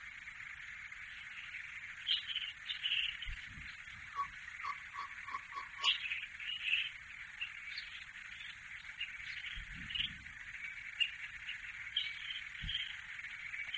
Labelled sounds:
Black-throated Babbler (Stachyris nigricollis)
- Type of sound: song